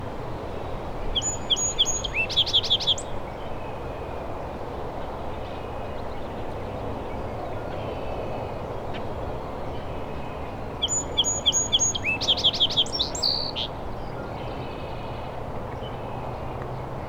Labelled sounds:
Song Sparrow (Melospiza melodia)
- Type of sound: song
- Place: Poudre Trail - Riverbend Ponds, Fort Collins, Larimer Cty., Colorado, United States
- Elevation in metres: 1495
- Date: 2012-05-06 06:43
- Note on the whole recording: distant road noise, occasional wind buffeting